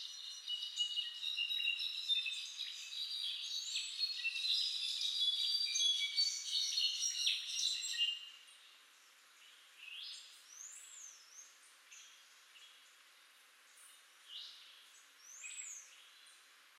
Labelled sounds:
Azure-rumped Tanager (Poecilostreptus cabanisi)
- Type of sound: call